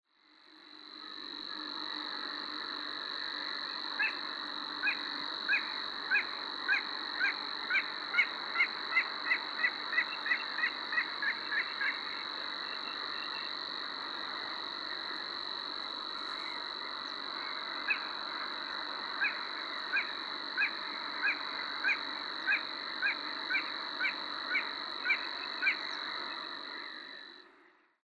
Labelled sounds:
Little Crake (Zapornia parva)
- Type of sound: call
- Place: Dojlidy Ponds, Białystok, Podlaskie Voivodeship, Poland
- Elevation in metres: 140
- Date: 2016-04-28 20:00
- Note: habitat: reed bed in fish ponds